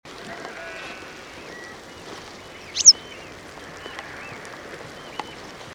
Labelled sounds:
Western Yellow Wagtail (Motacilla flava)
- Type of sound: call
- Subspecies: thunbergi
- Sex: male
- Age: adult
- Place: Baile na Cille, Cataibh, Na Gaidhealtachd, Scotland, United Kingdom
- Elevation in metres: 30
- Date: 2022-05-22 14:00
- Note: Single call of a perched Western Yellow Wagtail ssp thunbergi